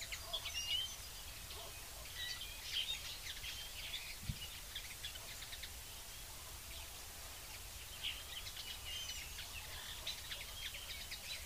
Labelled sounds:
Common Linnet (Linaria cannabina)